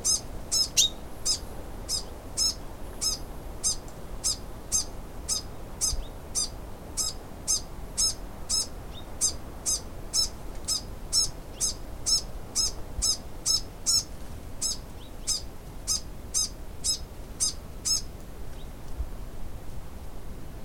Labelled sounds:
New Zealand Fantail (Rhipidura fuliginosa)
- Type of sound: call